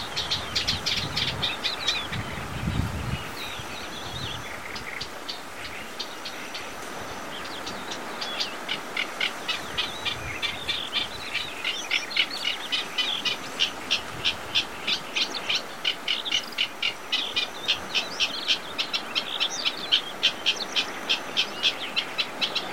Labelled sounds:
Eurasian Reed Warbler (Acrocephalus scirpaceus)
- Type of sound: song
- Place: Surenavan fish ponds, Armenia
- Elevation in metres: 800
- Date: 2014-05-21 12:00